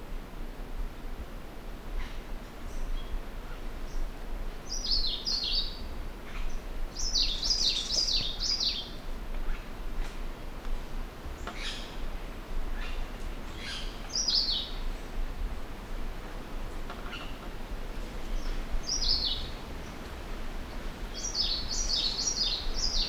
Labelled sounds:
Lesser Greenlet (Pachysylvia decurtata)
- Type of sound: song